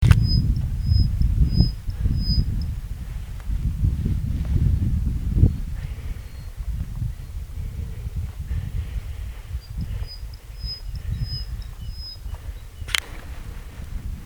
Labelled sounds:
Upland Pipit (Anthus sylvanus)
- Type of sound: song
- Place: Cheer Pheasant overlook, Pangot, Uttarakhand, India
- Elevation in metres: 2300
- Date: 2016-02-23 07:30
- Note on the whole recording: This bird was seen singing from prominent rock perches, high above the valley below, between which it would creep rapidly and silently. Most singing sessions lasted around six minutes before a new perch was chosen. Additional notes: Upon playing this call back to the bird, AFTER this recording was made, the bird immediately entered into a form of flight dislplay, uttering a more musical song and creating what were presumably sounds from wing/tail vibration made halfway through its relatively short (3-5m) and almost direct flights from one rock to the next. I say almost direct because the bird did gain a little elevation (2/3m) up until the halfway point. Most often, the bird just used the gradient of the land to flutter down to lower rocks, or to grassy cover from which it ran to a nearby rock. After a second, also brief playback, an hour later, also AFTER this recording was made, the bird did a flight display right over my head. I have not modified the recording in any way. If anyone with the necessary skills wishes to clip or modify the recording, I'm more than happy for this to be done and would provide the original file without hesitation